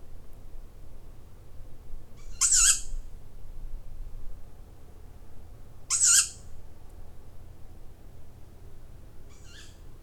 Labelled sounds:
Tawny Owl (Strix aluco)
- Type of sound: begging call